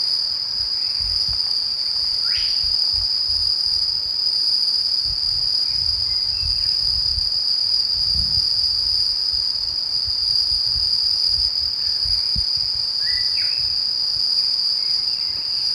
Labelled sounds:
Kadavu Fantail (Rhipidura personata)